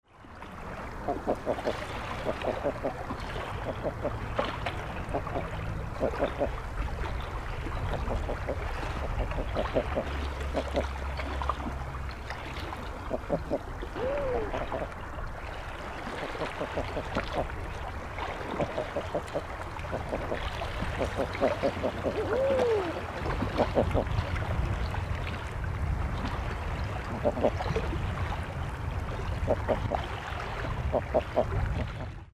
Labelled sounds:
Common Eider (Somateria mollissima)
- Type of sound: call
- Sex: female, male
- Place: Hellebæk, Helsingør Municipality, Denmark
- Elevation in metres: 0
- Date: 2014-11-11 15:00
- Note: habitat: seashore behaviour: group of birds sitting on the rocks on a beach